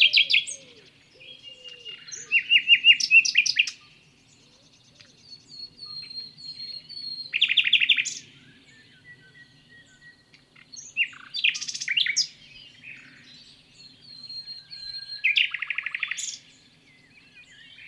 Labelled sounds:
Common Nightingale (Luscinia megarhynchos)
- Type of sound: song